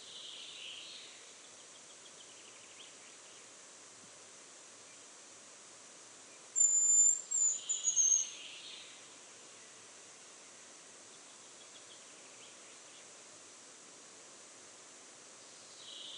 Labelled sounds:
Hazel Grouse (Tetrastes bonasia)
- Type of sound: song